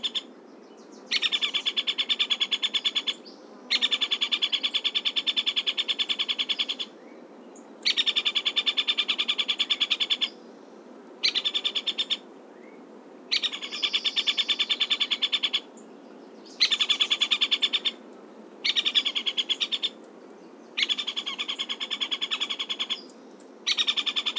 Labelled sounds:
Hairy Woodpecker (Leuconotopicus villosus)
- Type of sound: call